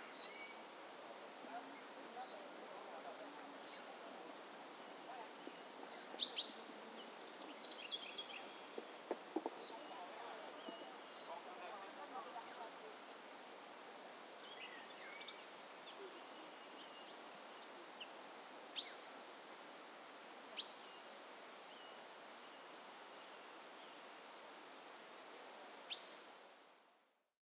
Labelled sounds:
Common Chaffinch (Fringilla coelebs)
- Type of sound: call